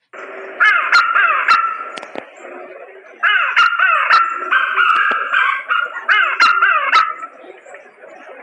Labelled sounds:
Grey Junglefowl (Gallus sonneratii)
- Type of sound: call
- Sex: male
- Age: adult
- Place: Payyavoor, Kannur, Kerala, India
- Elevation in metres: 50
- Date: 2022-10-29 10:00